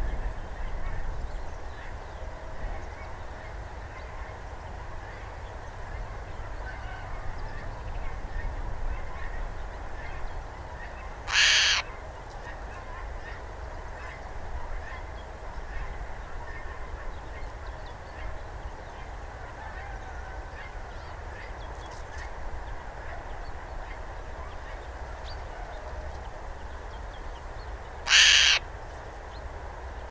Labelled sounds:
Black-winged Kite (Elanus caeruleus)